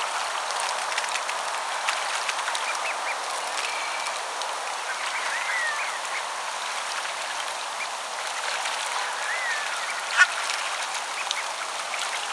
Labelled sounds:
Redhead (Aythya americana)
- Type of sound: call